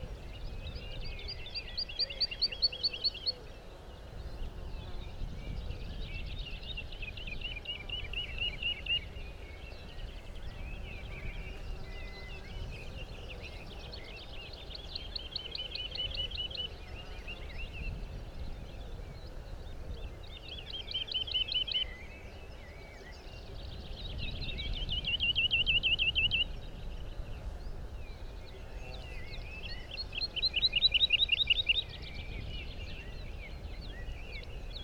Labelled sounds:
Woodlark (Lullula arborea)
- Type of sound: song